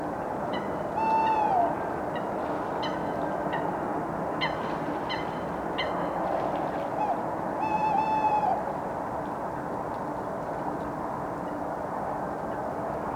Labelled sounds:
Tawny Owl (Strix aluco)
- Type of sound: flight call, nocturnal flight call, song
- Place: Saclay, Essonne, Île-de-France, France
- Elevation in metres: 150
- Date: 2018-04-06 01:00